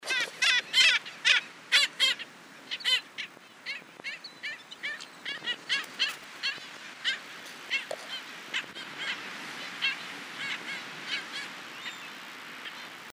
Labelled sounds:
Black Skimmer (Rynchops niger)
- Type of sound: call
- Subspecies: cinerascens
- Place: Pantanos de Villa, Lima dept., Peru
- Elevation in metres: 0
- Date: 2012-07-05 11:20
- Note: Calls in flight from a flock of 100+ individuals that had been roosting by brackish pool at beach. Photo: